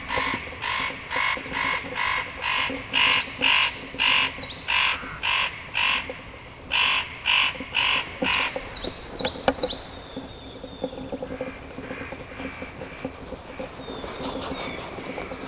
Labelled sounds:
Spotted Nutcracker (Nucifraga caryocatactes)
- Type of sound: call, flight call
- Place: Bogdain Khid, Bayanzurkh, Ulaanbaatar, Mongolia
- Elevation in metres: 1700
- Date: 2023-05-22 06:00